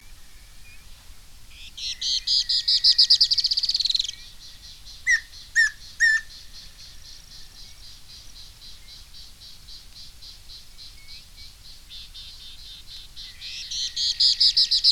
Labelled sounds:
Many-striped Canastero (Asthenes flammulata)
- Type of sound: song
- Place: Papallacta pass, Pichincha, Ecuador
- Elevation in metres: 3000
- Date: 2006-02-12 09:30
- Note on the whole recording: ID certainty 100%. (Archiv. tape 191 side A track 17 seq. B)